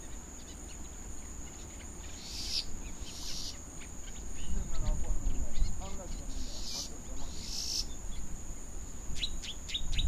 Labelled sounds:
Winding Cisticola (Cisticola marginatus)
- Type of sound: call, song
- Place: Marais "lieux-dit Brésil", Guinea
- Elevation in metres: -3740
- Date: 2022-01-18 07:30